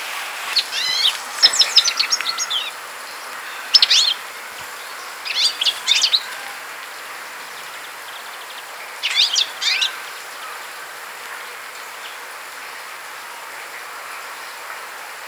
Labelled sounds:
European Goldfinch (Carduelis carduelis)